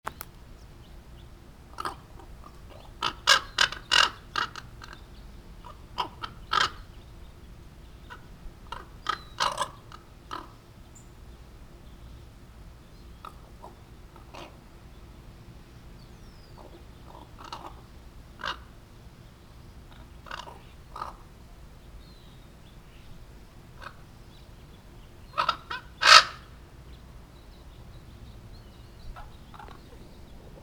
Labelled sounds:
Northern Raven (Corvus corax)
- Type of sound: begging call
- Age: juvenile
- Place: Fort Lowell Park Orchard (near Tucson), Pima County, Arizona, United States
- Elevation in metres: 750
- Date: 2020-08-05 09:30
- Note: Normalized. Calling from mesquite tree to nearby adult